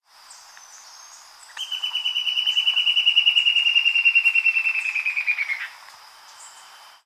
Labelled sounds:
White-browed Antbird (Myrmoborus leucophrys)
- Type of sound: song
- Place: Abra Patricia road, San Martín, Peru
- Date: 2007-12-30 16:15
- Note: ID certainty 100%. (Archiv. tape 523 side A track 225 seq. A)